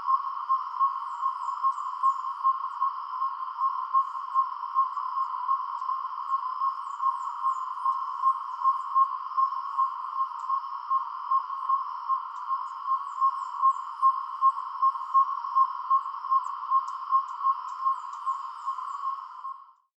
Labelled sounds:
Costa Rican Pygmy Owl (Glaucidium costaricanum)
- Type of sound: song